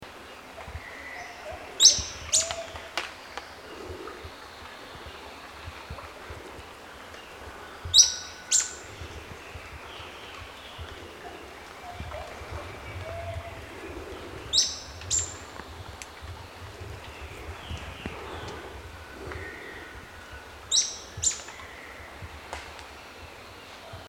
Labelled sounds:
Lesser Woodcreeper (Xiphorhynchus fuscus)
- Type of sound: call
- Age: adult
- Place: Mata dos Caetés, Vargem Alta-ES, Espírito Santo, Brazil
- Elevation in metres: 950
- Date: 2020-11-27 06:00